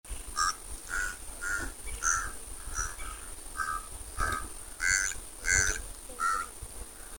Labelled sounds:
Tamaulipas Crow (Corvus imparatus)
- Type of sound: call
- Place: Sabinas y Saucillo, Gómez Farías, Tamaulipas, Mexico
- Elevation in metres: 110
- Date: 2023-04-15 08:26